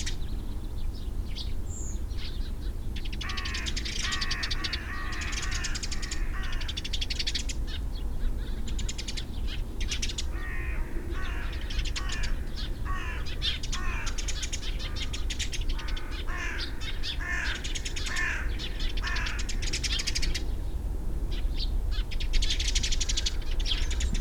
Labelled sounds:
Eurasian Tree Sparrow (Passer montanus)
- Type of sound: call